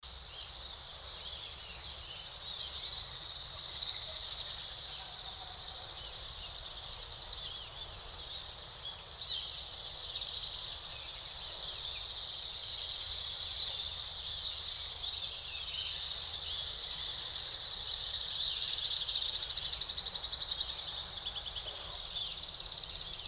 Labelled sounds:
Alpine Swift (Tachymarptis melba)
- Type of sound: call, flight call
- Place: Nororma (near Archidona), Málaga, Andalucía, Spain
- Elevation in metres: 800
- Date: 2018-08-19
- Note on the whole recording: Llamadas de las aves que entran a dormir en una cueva ubicada en un monte con bosque mediterráneo